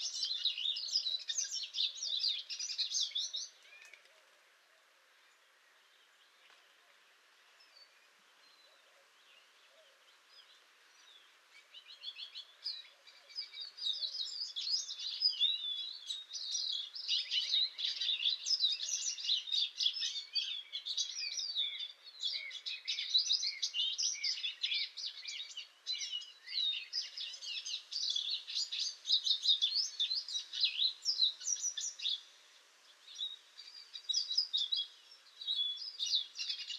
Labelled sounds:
Lesser Goldfinch (Spinus psaltria)
- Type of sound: song